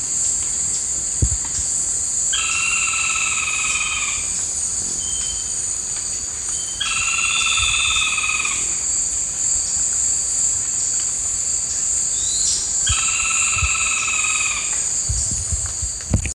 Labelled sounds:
Olive-backed Foliage-gleaner (Automolus infuscatus)
- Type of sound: song